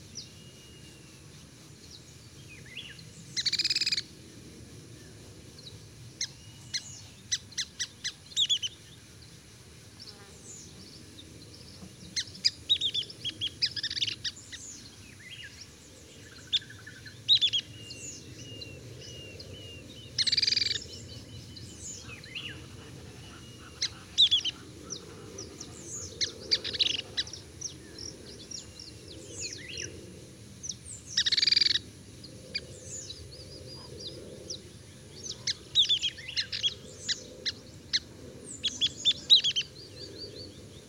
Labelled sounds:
Mouse-colored Tyrannulet (Phaeomyias murina)